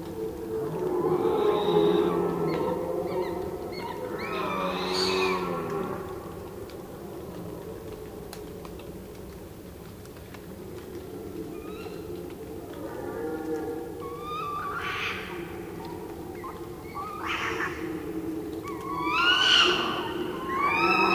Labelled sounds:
Tawny Owl (Strix aluco)